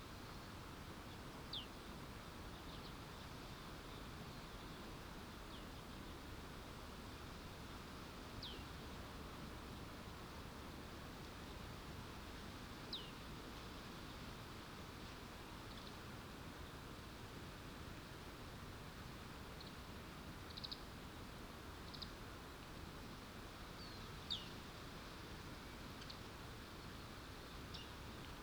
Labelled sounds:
Lapland Longspur (Calcarius lapponicus)